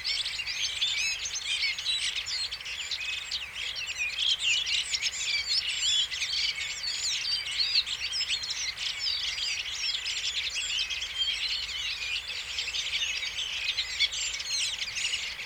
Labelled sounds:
Redwing (Turdus iliacus)